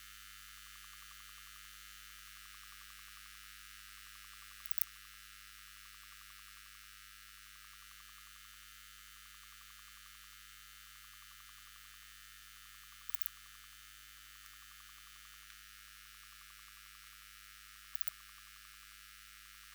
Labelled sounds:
Dodecanese Bright Bush-cricket (Poecilimon deplanatus)